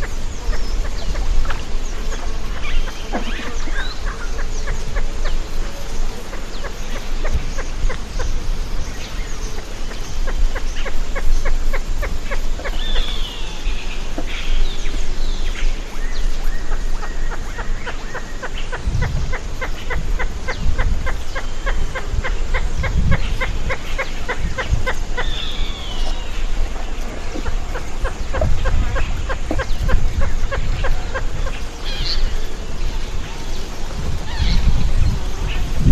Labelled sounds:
Azure Gallinule (Porphyrio flavirostris)
- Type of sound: song